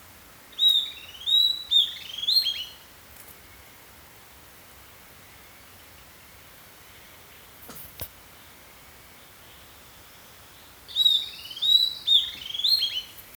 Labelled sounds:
Southern Antpipit (Corythopis delalandi)
- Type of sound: song
- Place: Caeté, Minas Gerais, Brazil
- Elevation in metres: 1000
- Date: 2016-09-25 06:42